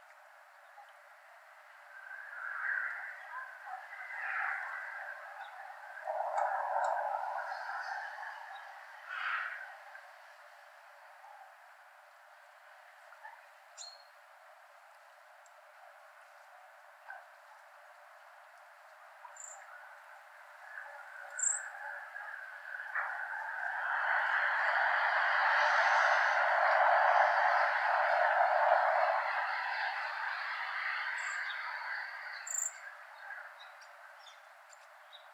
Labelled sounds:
Common Blackbird (Turdus merula)
- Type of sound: call